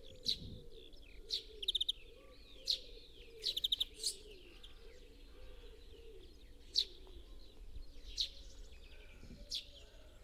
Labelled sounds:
European Greenfinch (Chloris chloris)
- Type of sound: call